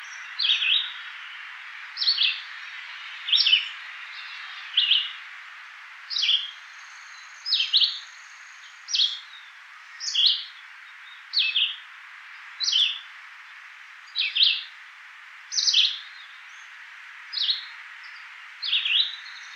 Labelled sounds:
Red-eyed Vireo (Vireo olivaceus)
- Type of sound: song
- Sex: male
- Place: La Côte-de-Beaupré (near Beaupré), Capitale-Nationale, Québec, Canada
- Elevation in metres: 20
- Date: 2023-06-12 05:30